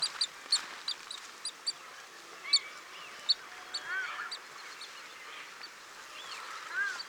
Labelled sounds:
Little Stint (Calidris minuta)
- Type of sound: flight call, smooth calls
- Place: Zavkhan, Uvs, Mongolia
- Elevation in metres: 1100
- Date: 2022-09-05 18:30